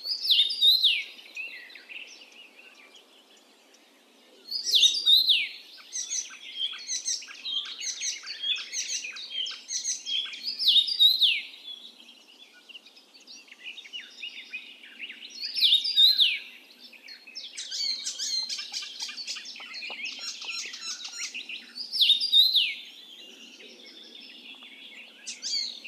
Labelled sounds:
Common Rosefinch (Carpodacus erythrinus)
- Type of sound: song